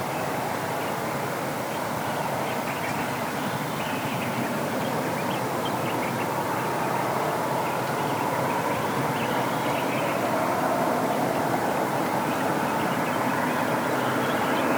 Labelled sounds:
Blakiston's Fish Owl (Bubo blakistoni)
- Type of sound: song